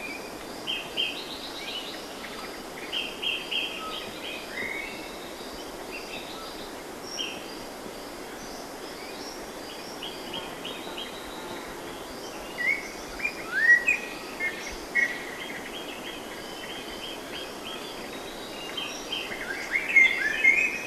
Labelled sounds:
Tanzanian Illadopsis (Illadopsis distans)
- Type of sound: song